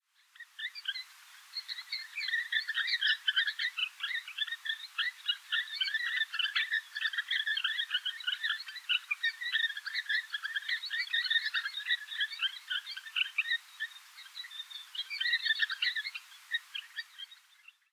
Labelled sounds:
Quailfinch (Ortygospiza atricollis)
- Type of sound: call
- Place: Klerksdorp, Southern DC, North West, South Africa
- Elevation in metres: 1400
- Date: 2019-06-24 11:00
- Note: Large flock of birds at muddy inlet to dam